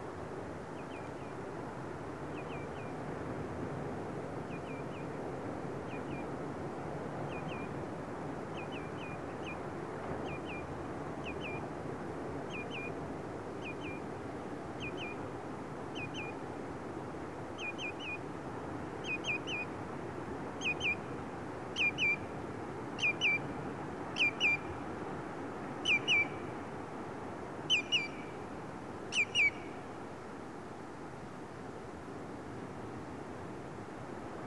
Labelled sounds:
Common Greenshank (Tringa nebularia)
- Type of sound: nocturnal flight call